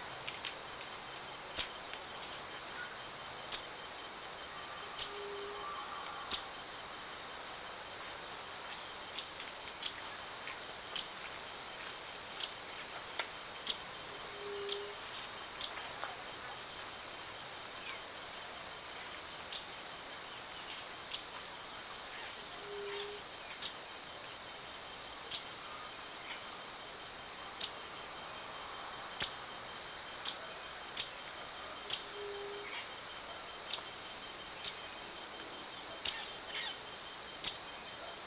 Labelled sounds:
Blackburnian Warbler (Setophaga fusca)
- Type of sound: call